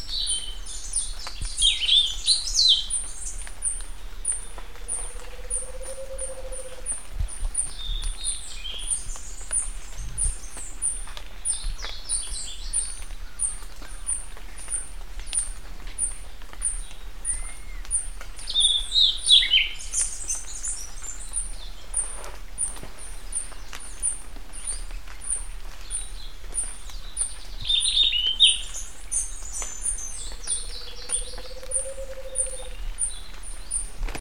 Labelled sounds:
Speckled Hummingbird (Adelomyia melanogenys)
- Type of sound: call